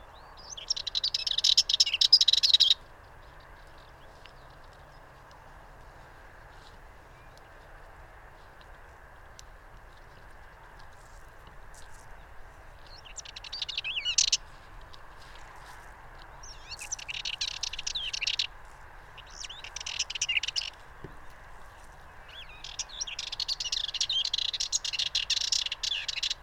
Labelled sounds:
Sardinian Warbler (Curruca melanocephala)
- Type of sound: song
- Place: Ezor Zihron Ya'akov, Hadera, Haifa District, Israel
- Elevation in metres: 140
- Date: 2019-03-24 07:30